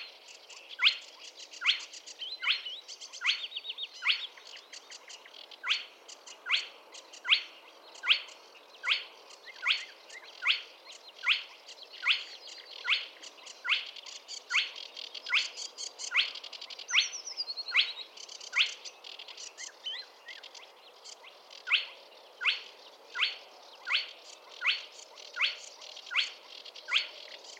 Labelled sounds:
Spotted Crake (Porzana porzana)
- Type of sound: song